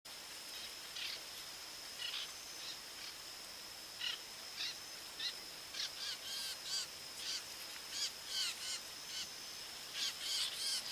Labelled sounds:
Eurasian Reed Warbler (Acrocephalus scirpaceus)
- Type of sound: begging call
- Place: brazo del este, sevilla, andalucía, Spain
- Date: 2016-08-13